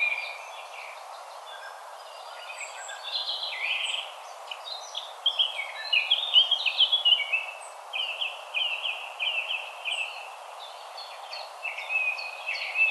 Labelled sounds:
Eurasian Blackcap (Sylvia atricapilla)
- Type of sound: song